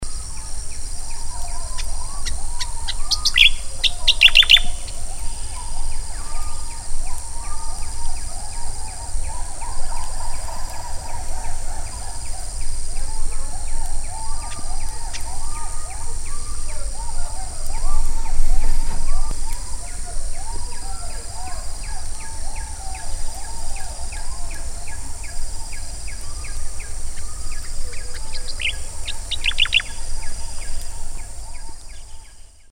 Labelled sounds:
Striated Grassbird (Megalurus palustris)
- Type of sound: song
- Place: Kaziranga National Park, Assam, India
- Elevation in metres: 90
- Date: 2015-01-25 09:30
- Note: Bird was calling on a clear morning near a large water body with water hyacinth. A small hill behind is home to a number of hoollock gibbons, some of which were calling and can be heard in this recording. A lone Asiatic elephant was busy eating underwater vegetation nearby. Volume pushed up a bit